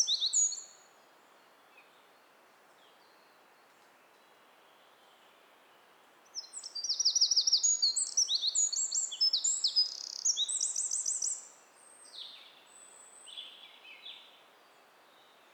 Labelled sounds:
Eurasian Wren (Troglodytes troglodytes)
- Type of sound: song